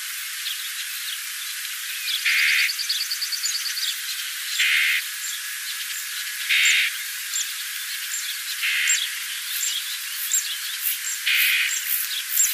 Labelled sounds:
Common Whitethroat (Curruca communis)
- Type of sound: call